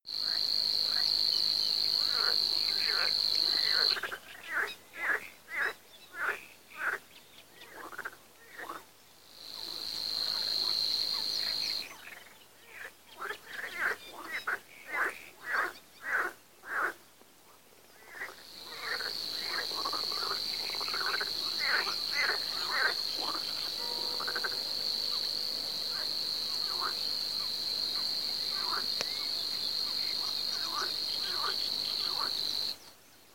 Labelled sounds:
Savi's Warbler (Locustella luscinioides)
- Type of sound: song
- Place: Moselle, France
- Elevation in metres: 230
- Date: 2015-05-24 08:30